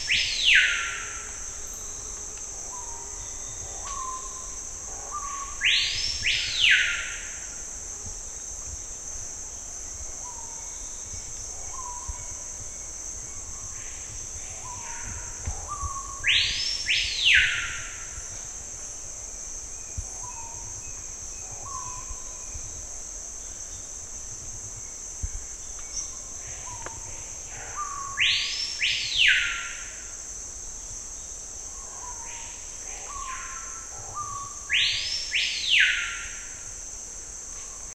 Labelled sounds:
Screaming Piha (Lipaugus vociferans)
- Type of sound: song